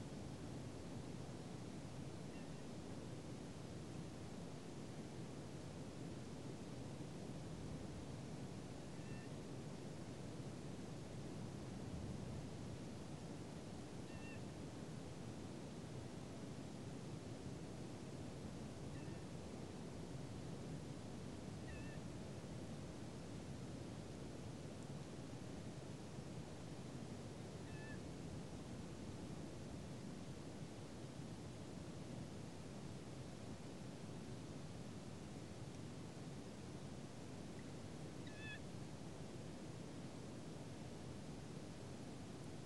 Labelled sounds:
Eurasian Coot (Fulica atra)
- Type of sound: nocturnal flight call